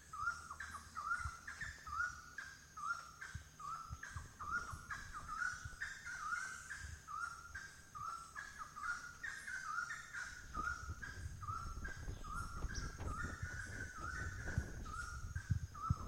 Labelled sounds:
Brown Wood Rail (Aramides wolfi)